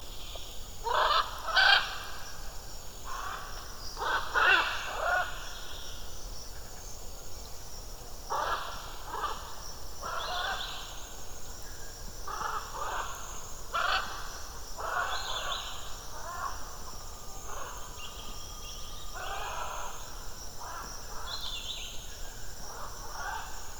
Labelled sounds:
Blue-and-yellow Macaw (Ara ararauna)
- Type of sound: call
- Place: Iracema falls, Presidente Figueiredo, Amazonas, Brazil
- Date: 2006-07-17 08:00
- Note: ID certainty 100%. (Archiv. tape 391 side A track 29 seq. A)